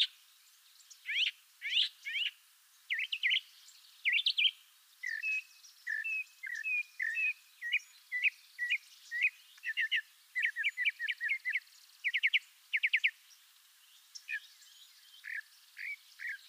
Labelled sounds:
Northern Mockingbird (Mimus polyglottos)
- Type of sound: song